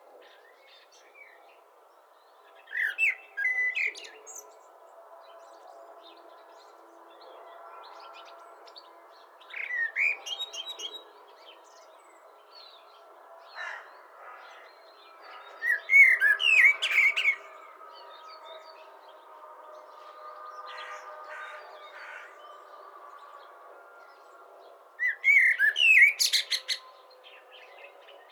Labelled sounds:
Common Blackbird (Turdus merula)
- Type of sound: song